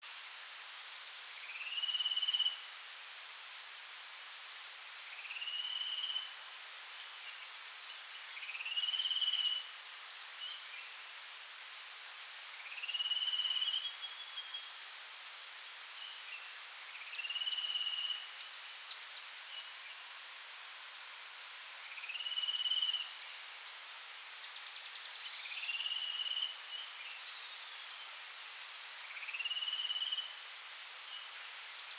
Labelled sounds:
Grey-capped Warbler (Eminia lepida)
- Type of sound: song
- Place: Gitathuru River, Lower Kabete, Nairobi County, Kenya
- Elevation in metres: 1800
- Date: 2022-01-10 10:32
- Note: Bird singing low down in remnant forest near stream. Recording amplified and high pass filters applied using Audacity